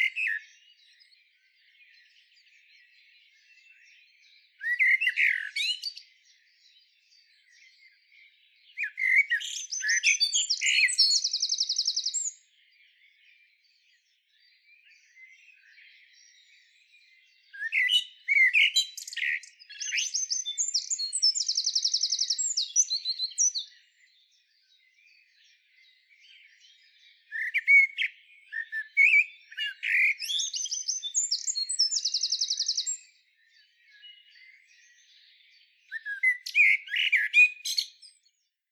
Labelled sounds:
Common Blackbird (Turdus merula)
- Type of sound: song